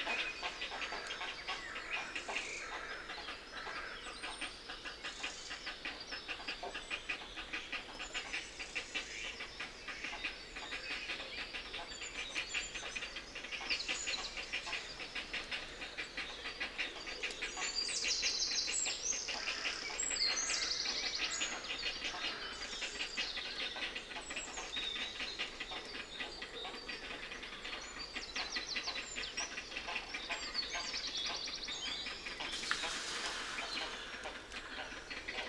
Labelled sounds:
Grey Heron (Ardea cinerea)